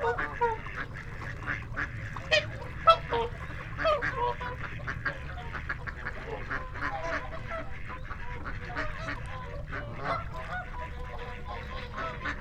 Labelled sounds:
Whooper Swan (Cygnus cygnus)